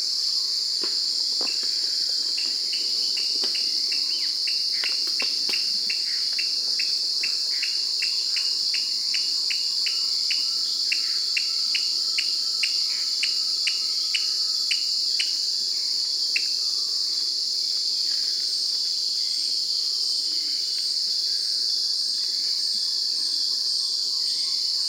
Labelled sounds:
Snethlage's Tody-Tyrant (Hemitriccus minor)
- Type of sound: call